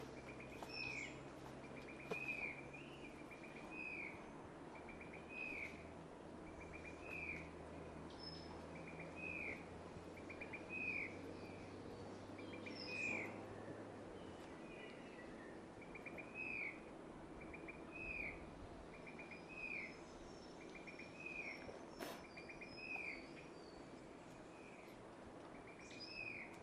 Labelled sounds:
Mountain Mouse-warbler (Origma robusta)
- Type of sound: song
- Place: near Kumul Lodge, Enga province, Papua New Guinea
- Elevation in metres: 2400
- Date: 2014-09-19 08:00